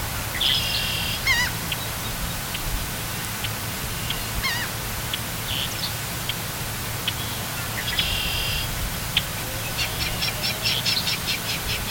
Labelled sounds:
Seaside Sparrow (Ammospiza maritima)
- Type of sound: song